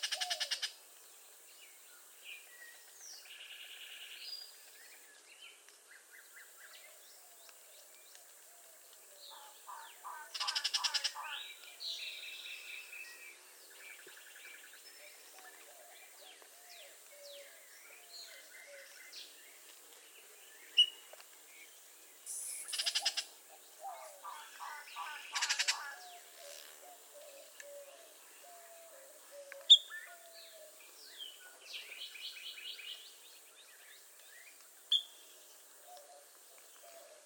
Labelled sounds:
Streak-backed Oriole (Icterus pustulatus)